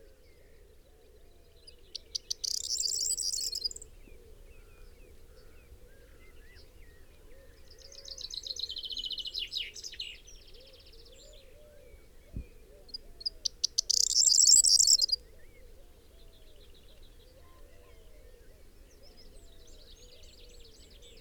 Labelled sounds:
Corn Bunting (Emberiza calandra)
- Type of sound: song